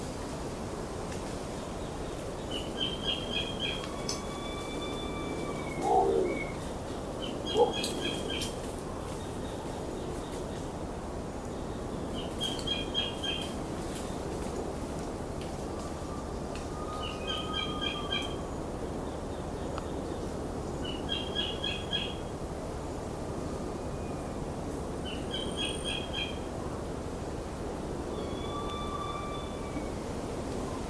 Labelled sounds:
Philippine Megapode (Megapodius cumingii)
- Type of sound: call
- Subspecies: cumingii
- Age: adult
- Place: Kampong Mantanani, Sabah, Malaysia
- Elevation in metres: 0
- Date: 2022-08-27 13:00